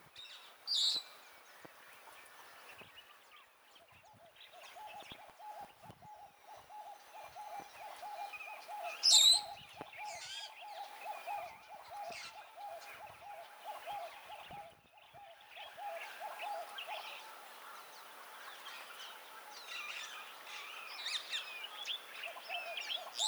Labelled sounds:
Senegal Parrot (Poicephalus senegalus)
- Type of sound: call